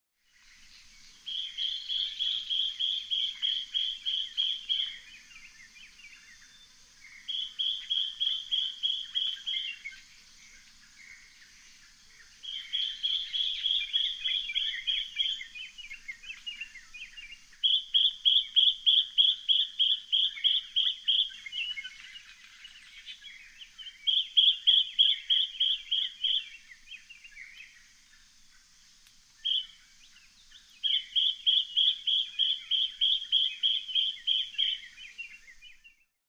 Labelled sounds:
Sharpe's Apalis (Apalis sharpii)
- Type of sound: song
- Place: Bobiri Butterfly Reserve, Ghana
- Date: 2022-03-12 16:30